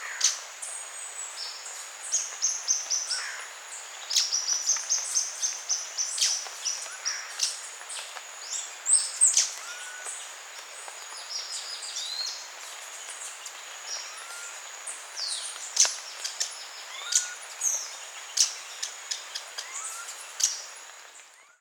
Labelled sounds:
Rufous-rumped Foliage-gleaner (Philydor erythrocercum)
- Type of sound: call
- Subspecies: subfulvum
- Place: Reserva Natural La Isla Escondida, Orito, Putumayo, Colombia
- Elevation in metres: 850
- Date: 2020-12-22 14:00